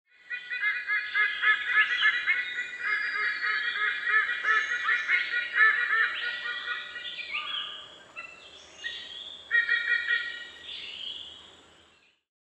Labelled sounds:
White-bellied Sea Eagle (Haliaeetus leucogaster)
- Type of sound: call
- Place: Kuala Selangor, Selangor, Malaysia
- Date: 2014-06-08 10:00